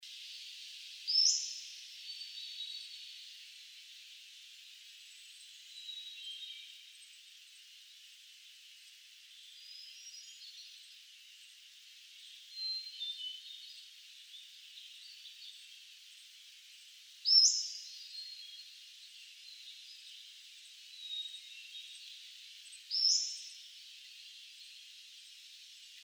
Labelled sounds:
Pacific-slope Flycatcher (Empidonax difficilis)
- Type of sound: male position note
- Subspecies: difficilis
- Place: Clements Lake, near Stewart, British Columbia, Canada
- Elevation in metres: 100
- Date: 2014-06-24 15:57